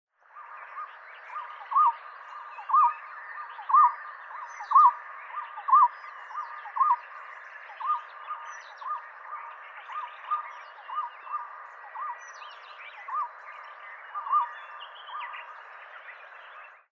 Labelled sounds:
Golden-throated Barbet (Psilopogon franklinii)
- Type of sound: song
- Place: Shilong - Cherrapunjee rd, Meghalaya, India
- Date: 2018-03-27 06:30